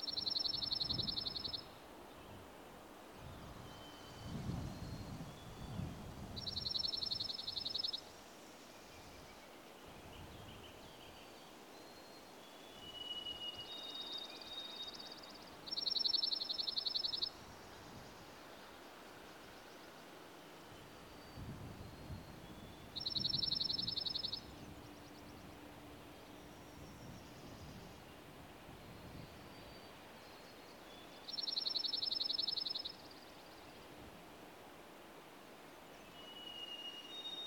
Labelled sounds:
Dark-eyed Junco (Junco hyemalis)
- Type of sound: song